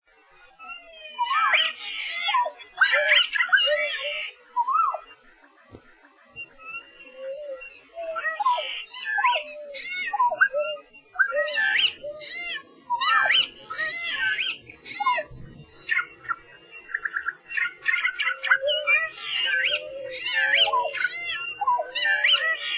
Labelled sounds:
Solitary Cacique (Cacicus solitarius)
- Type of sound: call
- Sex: male
- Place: Reserva El Cachapé, Chaco -26.54, -59.00, Argentina
- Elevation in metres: 50
- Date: 2000-10-15 19:00
- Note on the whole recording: Sounds produced by two pairs of Solitary Caciques around a roosting site. At times the pairs chased each other. Their voices are quite peculiar. This is the first part of the recording. Other sounds in the cut are mostly by Physalaemus frogs